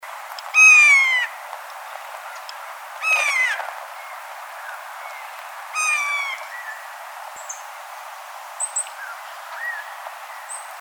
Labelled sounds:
Sichuan Jay (Perisoreus internigrans)
- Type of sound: call
- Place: Mengbi Pass, Maerkang-Balangshan highway, Sichuan, China
- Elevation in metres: 3700
- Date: 2006-05-11 10:00